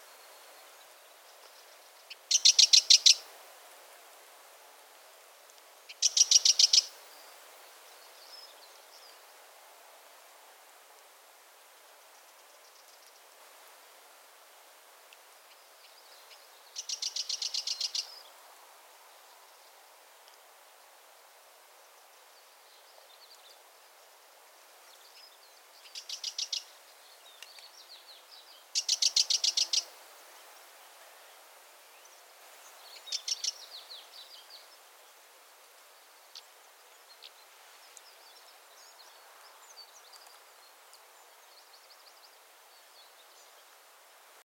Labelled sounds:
Sardinian Warbler (Curruca melanocephala)